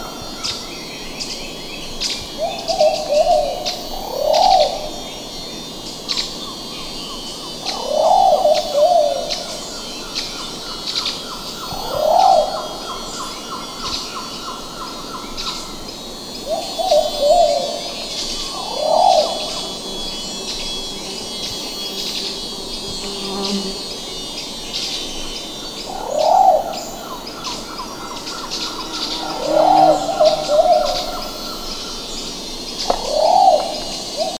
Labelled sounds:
Plumbeous Pigeon (Patagioenas plumbea)
- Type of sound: canto